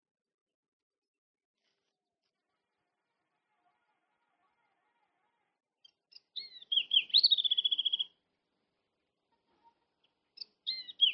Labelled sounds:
Yellow-eyed Babbler (Chrysomma sinense)
- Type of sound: call, song
- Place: Bhusawal, Jalgaon, Maharashtra, India
- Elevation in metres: 220
- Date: 2016-08-09 07:00
- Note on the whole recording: Id please